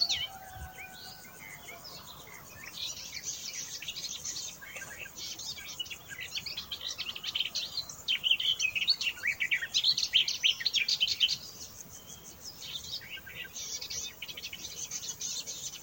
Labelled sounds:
Garden Warbler (Sylvia borin)
- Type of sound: song